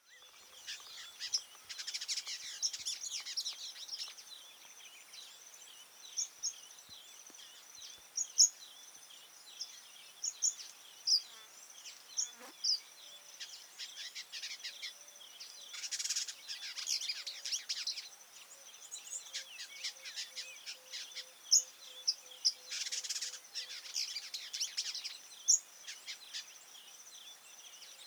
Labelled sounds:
Cameroon Indigobird (Vidua camerunensis)
- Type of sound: song
- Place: Gaoual Prefecture, Boké, Guinea
- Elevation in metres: 90
- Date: 2018-10-31 09:45
- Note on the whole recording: Raw file edited by Bram Piot